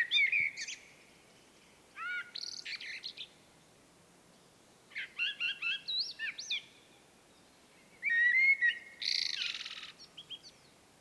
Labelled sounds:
Common Blackbird (Turdus merula)
- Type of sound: song